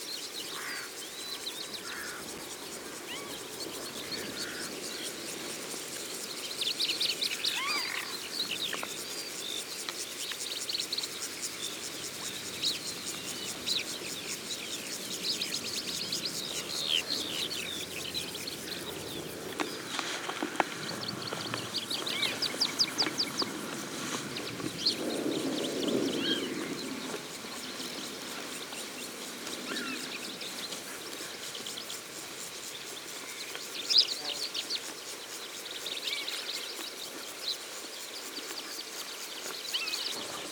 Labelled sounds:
Common Gull (Larus canus)